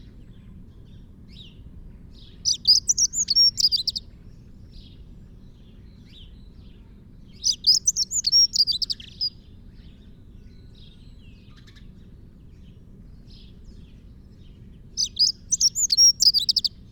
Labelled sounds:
Dunnock (Prunella modularis)
- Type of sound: song